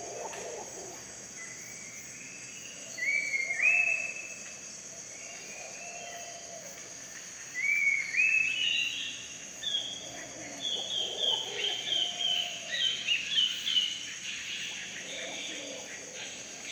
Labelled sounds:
Sulawesi Babbler (Pellorneum celebense)
- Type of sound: song